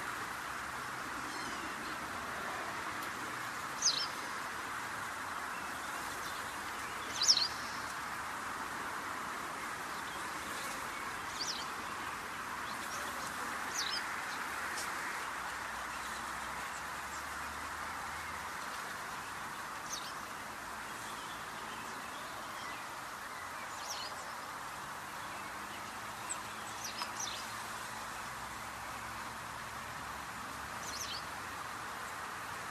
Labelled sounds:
White Wagtail (Motacilla alba)
- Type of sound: song